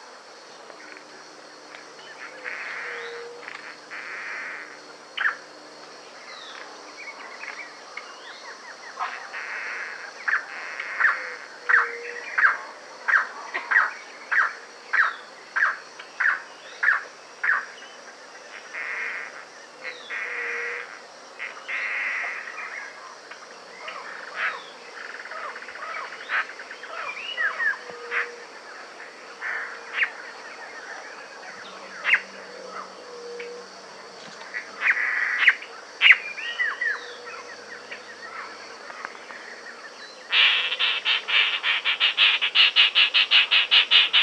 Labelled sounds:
Mato Grosso Antbird (Cercomacra melanaria)